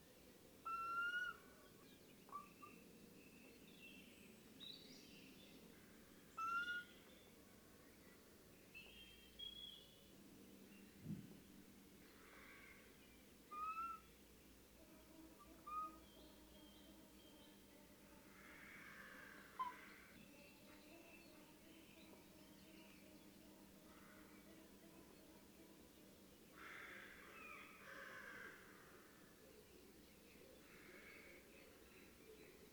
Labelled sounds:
Western Barn Owl (Tyto alba)